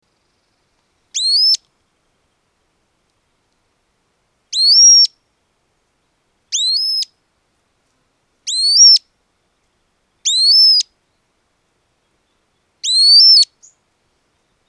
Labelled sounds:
Rock Earthcreeper (Ochetorhynchus andaecola)
- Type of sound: call
- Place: Middle Cerro Tunari, Cochabamba dept., Bolivia
- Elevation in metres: 3400
- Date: 2013-08-21 09:30